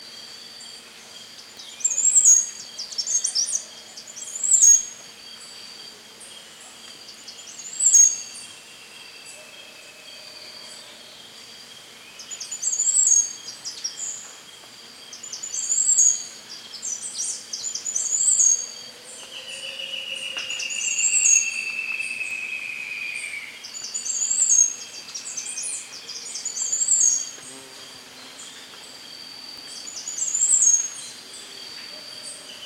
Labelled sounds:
Grey-throated Warbler (Myiothlypis cinereicollis)
- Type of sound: song
- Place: Obra la Toma, Tachira, Venezuela
- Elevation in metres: 1100
- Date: 2000-08-03 09:00
- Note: ID certainty 100%. (Archiv. tape 115 side A track 43 seq. B)